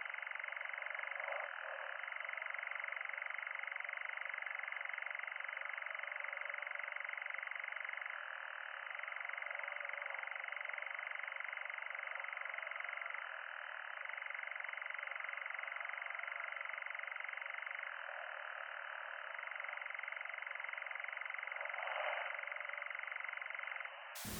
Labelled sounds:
European Nightjar (Caprimulgus europaeus)
- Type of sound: song